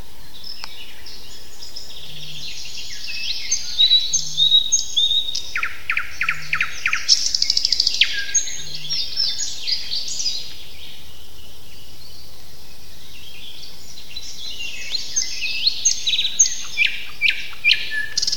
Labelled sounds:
Thrush Nightingale (Luscinia luscinia)
- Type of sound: song